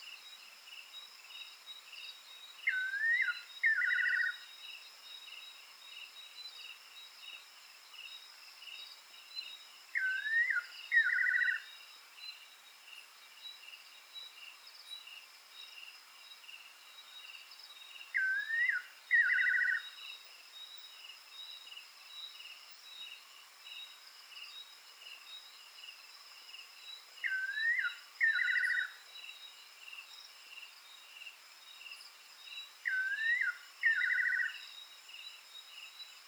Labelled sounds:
Black-shouldered Nightjar (Caprimulgus nigriscapularis)
- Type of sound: song